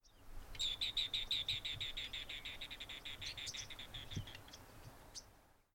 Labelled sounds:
Asian Green Bee-eater (Merops orientalis)
- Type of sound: call
- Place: Rann Riders, India
- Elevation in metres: 30
- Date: 2020-02-12 14:00
- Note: Trill of bird landing on wire by scrubby field